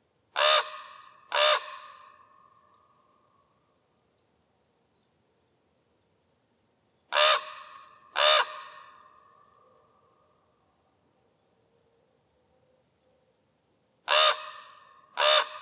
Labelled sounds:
Northern Raven (Corvus corax)
- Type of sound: call